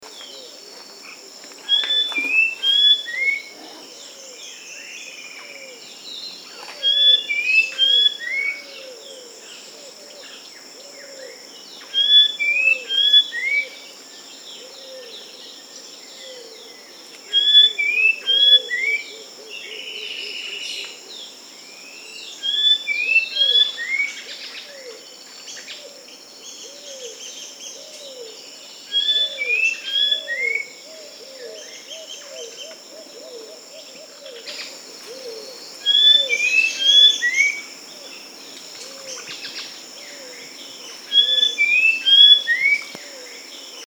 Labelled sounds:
Long-tailed Fantail (Rhipidura opistherythra)
- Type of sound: song
- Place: Tanimbar Islands: Site 1 Yamdena, Maluku, Indonesia
- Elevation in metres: 60
- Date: 2013-10-29 07:08